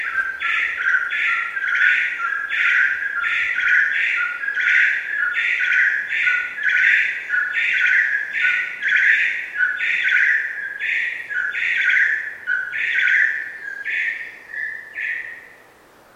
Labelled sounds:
Crimson-headed Partridge (Haematortyx sanguiniceps)
- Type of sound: song
- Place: Mount Kinabalu, Bukit Ular trail, Sabah, Borneo, Malaysia
- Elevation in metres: 1900
- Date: 2013-08-16 08:30